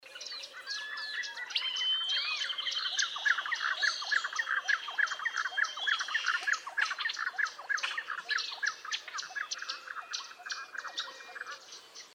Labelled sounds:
Giant Wren (Campylorhynchus chiapensis)
- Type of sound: call
- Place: nr Puerto Arista, Chiapas, Mexico
- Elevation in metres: 10
- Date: 2015-03-30 08:28
- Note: group No 3 recorded this morning